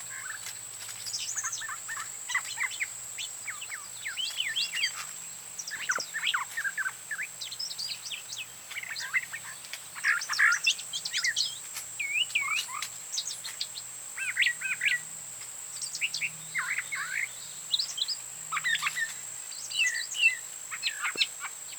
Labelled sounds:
Brown Thrasher (Toxostoma rufum)
- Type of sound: song